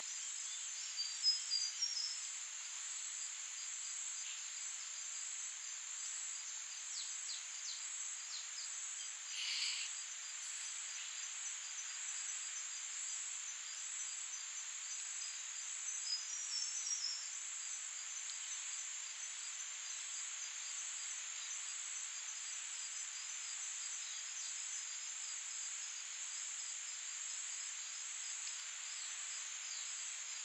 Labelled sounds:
Grey Fantail (Rhipidura albiscapa)
- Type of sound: song
- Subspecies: brenchleyi
- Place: Ilvualam gardens, Vanuatu
- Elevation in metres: 55
- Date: 2020-12-17 06:23